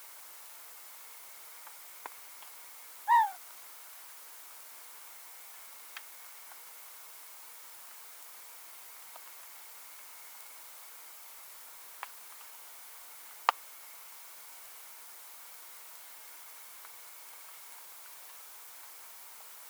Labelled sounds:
Long-whiskered Owlet (Xenoglaux loweryi)
- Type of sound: song